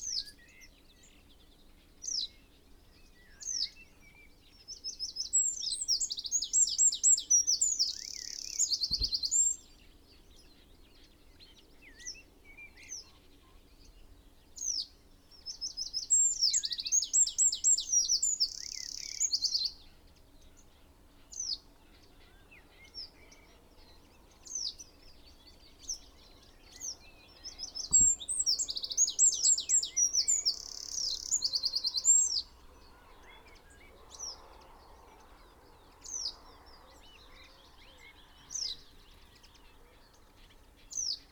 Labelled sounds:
Western Yellow Wagtail (Motacilla flava)